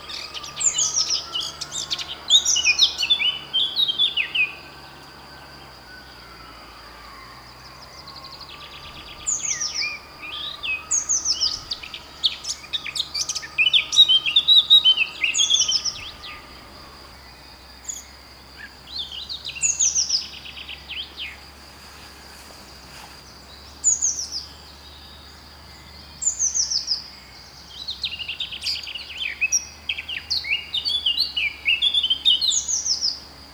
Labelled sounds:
Eurasian Blackcap (Sylvia atricapilla)